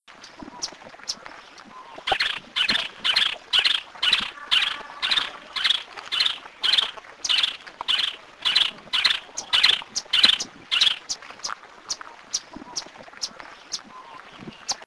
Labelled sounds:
White-bearded Flycatcher (Phelpsia inornata)
- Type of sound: song
- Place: Los Llanos, Apure, Venezuela
- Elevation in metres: 90
- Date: 2006-02-21 00:00